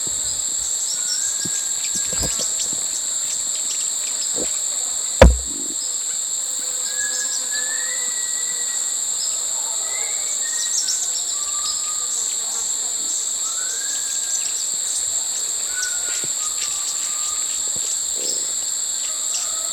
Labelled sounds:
Purple-throated Sunbird (Leptocoma sperata)
- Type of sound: call